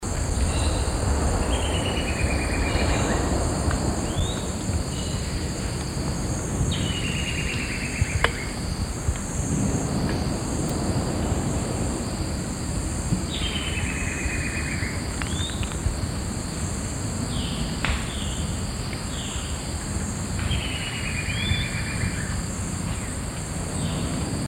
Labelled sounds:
Black-banded Woodcreeper (Dendrocolaptes picumnus)
- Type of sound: call, song
- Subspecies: validus
- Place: Orellana: 'Maxus' road km 37 (27 km SSE Pompeya), Ecuador
- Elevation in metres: 250
- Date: 1994-07-13 06:05